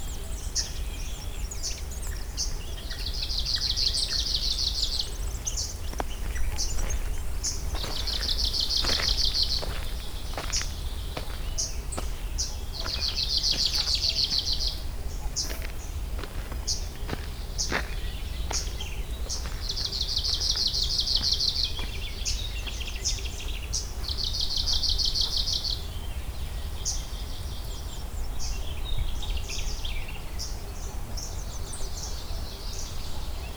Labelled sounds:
Arctic Warbler (Phylloscopus borealis)
- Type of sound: song